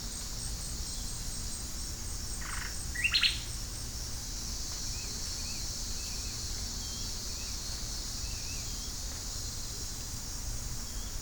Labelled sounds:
Bay Wren (Cantorchilus nigricapillus)
- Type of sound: song